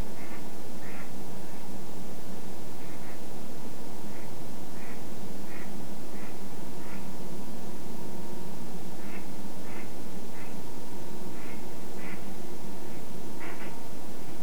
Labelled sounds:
Mallard (Anas platyrhynchos)
- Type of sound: nocturnal flight call